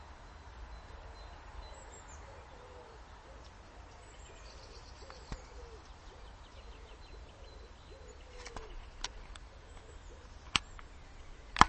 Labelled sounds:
Common Wood Pigeon (Columba palumbus)
- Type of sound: song
- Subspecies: palumbus
- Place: Gmina Kęty (near Kęty), Powiat oświęcimski, Małopolskie, Poland
- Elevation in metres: 280
- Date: 2021-05-01 19:25